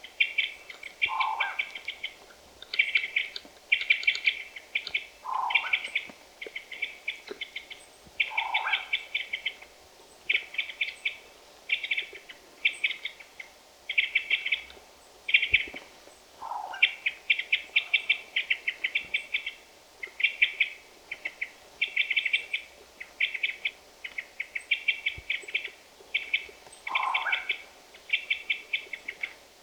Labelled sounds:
Northern Raven (Corvus corax)
- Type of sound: song
- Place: Stensjön Nature Reserve, Bjuråker, Hälsingland, Sweden
- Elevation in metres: 340
- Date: 2020-02-25 10:01
- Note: The sound centered around 1 kHz. Old coniferous taiga forest close to a mire